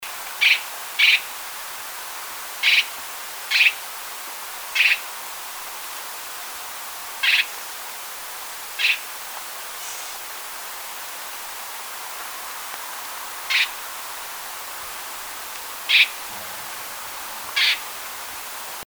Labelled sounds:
Bewick's Wren (Thryomanes bewickii)
- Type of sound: call
- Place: Madera Canyon, Santa Cruz Co., Arizona, United States
- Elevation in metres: 1500
- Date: 2017-12-19 11:36